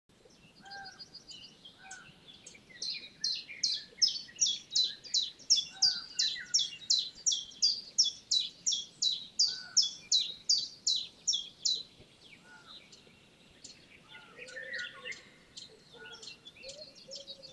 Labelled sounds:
Common Chiffchaff (Phylloscopus collybita)
- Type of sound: song
- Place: Brandenburg (near Tauche), Brandenburg, Germany
- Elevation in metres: 70
- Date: 2017-07-01 05:10